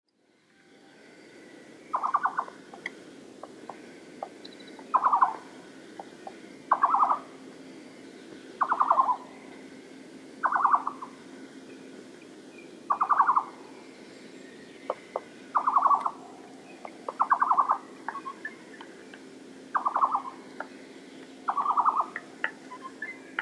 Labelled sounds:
Black Woodpecker (Dryocopus martius)
- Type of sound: call, song
- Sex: female, male
- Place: Furnes, Hosbjor, county of Hedmark, Norway
- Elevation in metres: 420
- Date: 2013-04-09 07:30